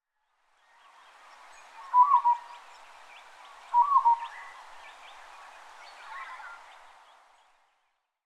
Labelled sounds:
Peaceful Dove (Geopelia placida)
- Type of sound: song
- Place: Bowra Station, near Cunnamulla, Queensland, Australia
- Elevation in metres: 200
- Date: 2015-10-15 09:30